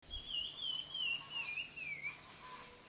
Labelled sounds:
Rufous-browed Peppershrike (Cyclarhis gujanensis)
- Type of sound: call
- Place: Pantanal Reserve, Brazil
- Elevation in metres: 108
- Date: 2010-08-11 11:00
- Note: Unknown Species, please help with identification